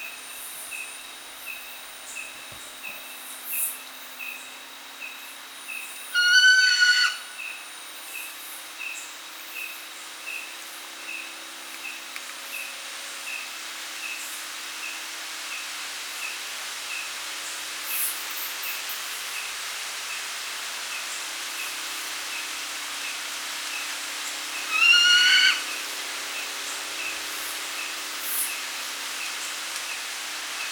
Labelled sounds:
Buffy Fish Owl (Ketupa ketupu)